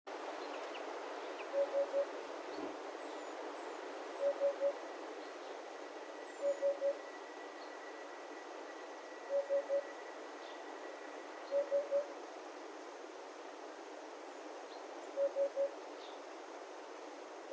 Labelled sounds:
Eurasian Hoopoe (Upupa epops)
- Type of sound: song
- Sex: male
- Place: cerca del pantano de la minilla, sevilla, andalucía, Spain
- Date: 2015-05-27
- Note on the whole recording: El hábitat consiste en bosque mediterráneo de quercíneas y acebuches mezclado con matorral. El suelo es más bien escarpado y hay algunos valles en los que se acumula más la humedad y son de carácter más humbrío. También hay algunos cultivos y la zona está salpicada de construcciones destinadas al ganado, como almacenes, cercados, etc